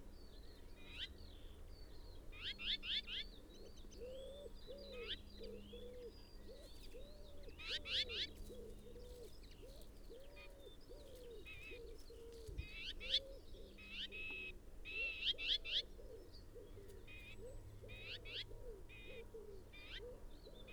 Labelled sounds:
Common Whitethroat (Curruca communis)
- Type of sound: call